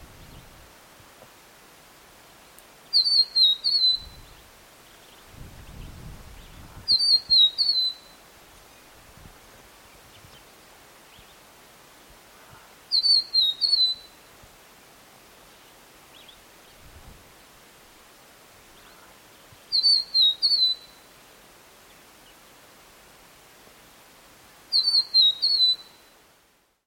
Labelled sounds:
Rufous-naped Lark (Mirafra africana)
- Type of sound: song